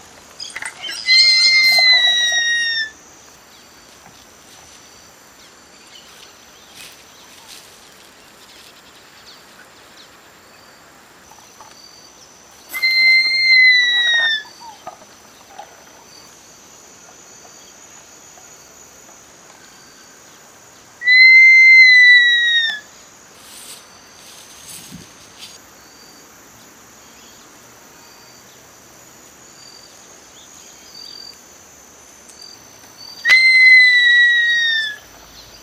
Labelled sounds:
Great Black Hawk (Buteogallus urubitinga)
- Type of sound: alarm call
- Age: adult
- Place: Setor Samambaia, mata seca, perto da UFG-Agronomia, Goiânia-Goiás, Brazil
- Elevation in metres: 750
- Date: 2020-06-13 9:44